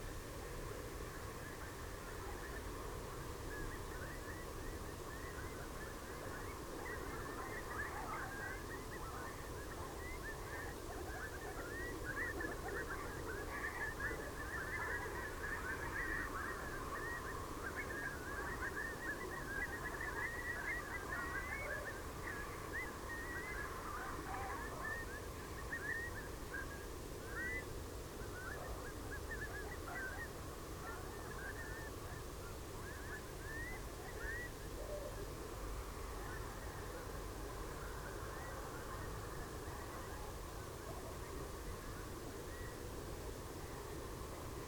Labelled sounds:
Eurasian Whimbrel (Numenius phaeopus)
- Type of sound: flight call, nocturnal flight call
- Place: Tjele, Viborg Municipality, Central Denmark Region, Denmark
- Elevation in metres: 10
- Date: 2023-04-21 00:00